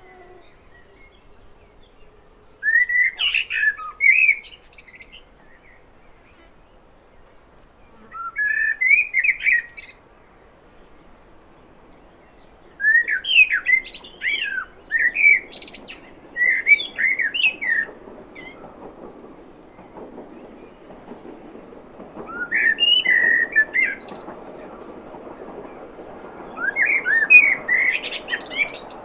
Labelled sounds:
Common Blackbird (Turdus merula)
- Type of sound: song